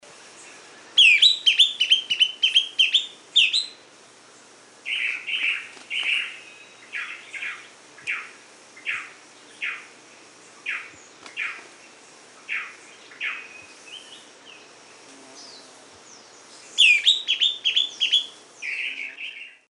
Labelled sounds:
Greenish Schiffornis (Schiffornis virescens)
- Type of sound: song
- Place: Boraceia Biological Station, SP state, Brazil
- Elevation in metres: 825
- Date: 1994-10-16 10:00